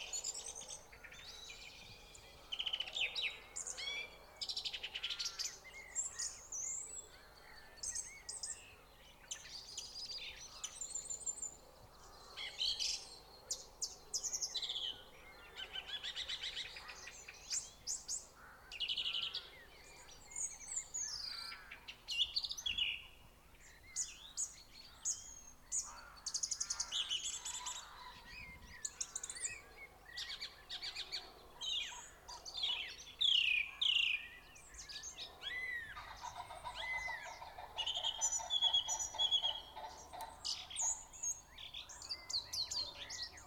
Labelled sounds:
Song Thrush (Turdus philomelos)